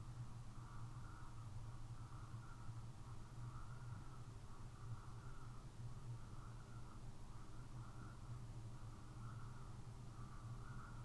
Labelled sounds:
Tawny Owl (Strix aluco)
- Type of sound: call